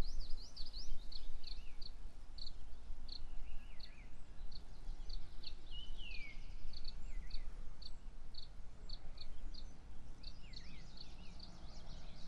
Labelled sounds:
Buff-throated Warbler (Phylloscopus subaffinis)
- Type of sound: call